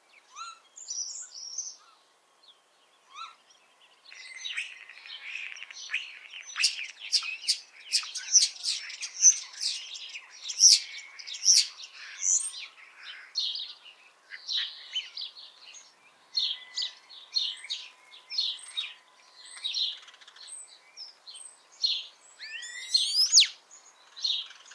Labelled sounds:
Common Starling (Sturnus vulgaris)